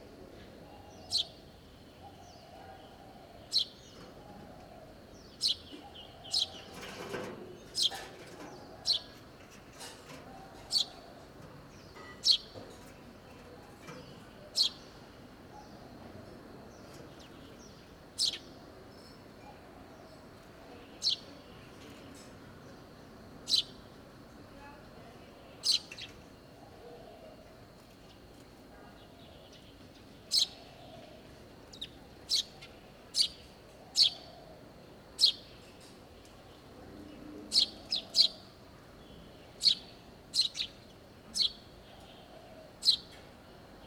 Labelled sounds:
Eurasian Tree Sparrow (Passer montanus)
- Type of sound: call